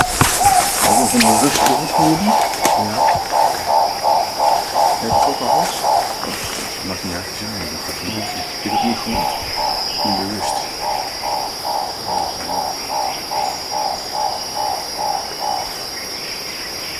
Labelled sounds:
Black-billed Turaco (Tauraco schuettii)
- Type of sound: call
- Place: Buhoma1, Bwindi Impenetrable Forest, Uganda
- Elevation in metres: 1500
- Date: 2013-02-20 11:00